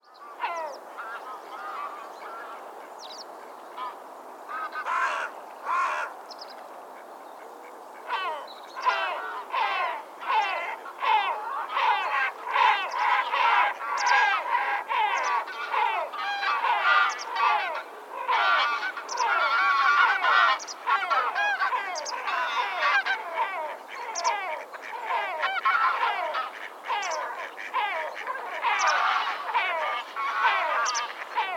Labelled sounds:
Great Black-backed Gull (Larus marinus)
- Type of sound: call
- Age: adult
- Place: Chelmsford, Essex, England, United Kingdom
- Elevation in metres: 60
- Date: 2020-09-12 07:30
- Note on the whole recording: Though I saw the birds, they were some distance away. Clearly larger than a carrion crow and approaching twice the size of a magpie (both these species could be seen close to the gulls) and I think I could make out pinkish legs. The back was very dark. Other species include black-headed gulls, geese (either greylag or Canada, didn't get a good look), pied wagtail, carrion crow and mallard. They were recorded at a reservoir in south Essex, UK